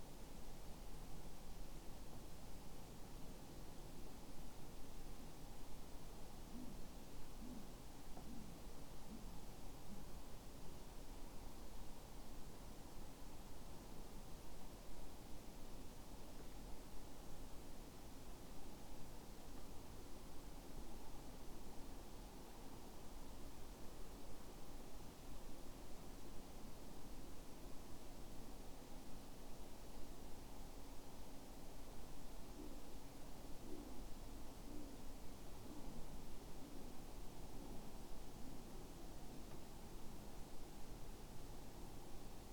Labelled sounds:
Great Grey Owl (Strix nebulosa)
- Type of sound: song